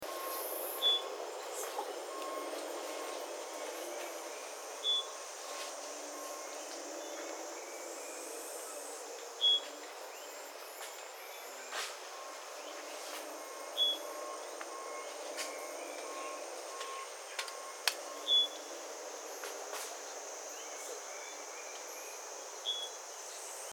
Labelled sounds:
Fiery-capped Manakin (Machaeropterus pyrocephalus)
- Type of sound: duet, song
- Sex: female, male
- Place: Road Northwest of Atalaya, Junín, Peru
- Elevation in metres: 300
- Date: 2013-09-27 14:07
- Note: Always a stunner! Highpass 300Hz, volume up